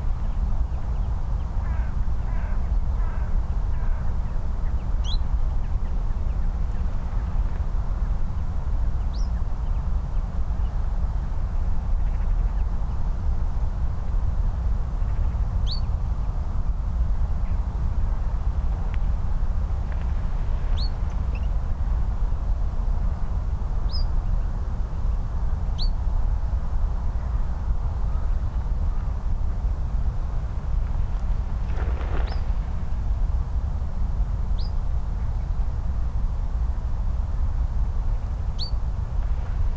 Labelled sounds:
Common Chiffchaff (Phylloscopus collybita)
- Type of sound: call